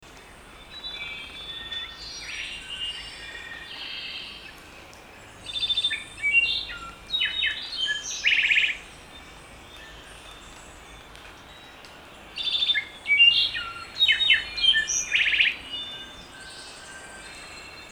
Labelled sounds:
Slate-colored Solitaire (Myadestes unicolor)
- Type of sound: song
- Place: Oaxaca-Tuxtepec Highway, above Valle Nacional, Oaxaca, Mexico
- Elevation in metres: 1600
- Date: 2015-03-24 09:30
- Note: natural vocalization; song from a fairly distant bird in dense cloudforest along a highway